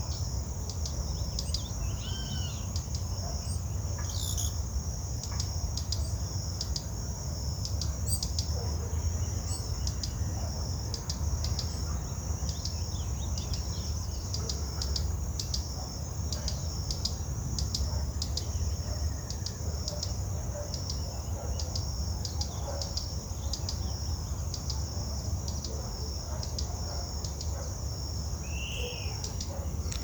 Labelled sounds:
Green Kingfisher (Chloroceryle americana)
- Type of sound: call
- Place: Rio João Mendes, Niterói, Rio de Janeiro, Brazil
- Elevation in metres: 0
- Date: 2019-09-09 08:45